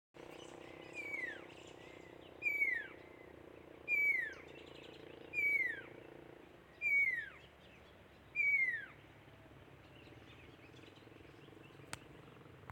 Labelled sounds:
Pearl-spotted Owlet (Glaucidium perlatum)
- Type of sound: song
- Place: Osoit, oloitoktok, Kenya
- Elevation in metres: 1400
- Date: 2020-08-02 07:35
- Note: bird on top of a small tree near cultivations